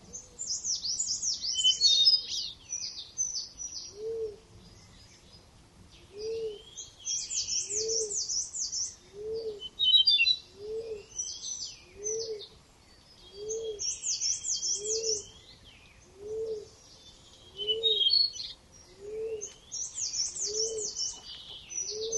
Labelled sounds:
White-tailed Robin (Myiomela leucura)
- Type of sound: call